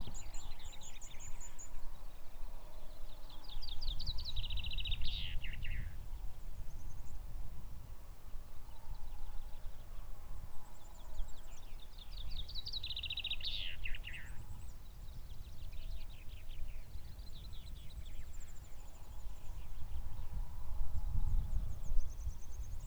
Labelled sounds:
Common Chaffinch (Fringilla coelebs)
- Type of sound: song
- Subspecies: moreletti
- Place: Lagoa do Capitão, Portugal
- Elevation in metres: 800
- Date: 2023-04-03 09:18